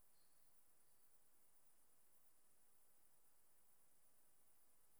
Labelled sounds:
Great Green Bush-cricket (Tettigonia viridissima)
- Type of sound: calling song
- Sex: male
- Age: adult
- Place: Andalusia, Granada, Mairena, Apartamentos El Cabo, Spain
- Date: 2022-07-07 22:16